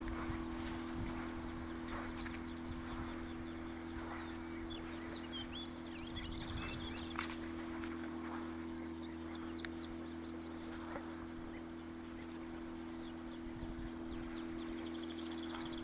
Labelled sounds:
Western Yellow Wagtail (Motacilla flava)
- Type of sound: song
- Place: Alatyrsky District, Chuvashia, Russian Federation
- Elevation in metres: 80
- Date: 2013-06-08 14:00